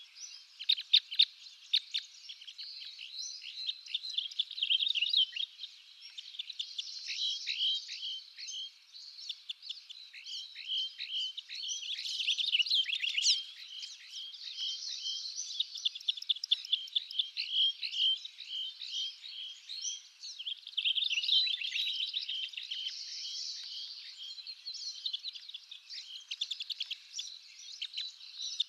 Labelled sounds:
Cassia Crossbill (Loxia sinesciuris)